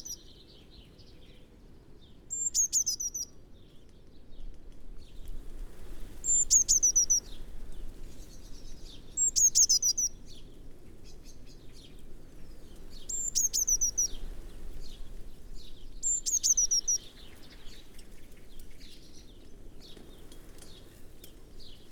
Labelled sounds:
Eurasian Blue Tit (Cyanistes caeruleus)
- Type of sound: call